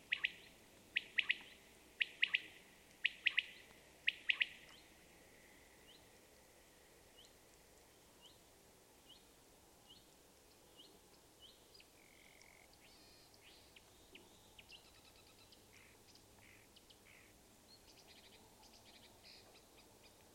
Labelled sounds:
Common Quail (Coturnix coturnix)
- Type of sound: song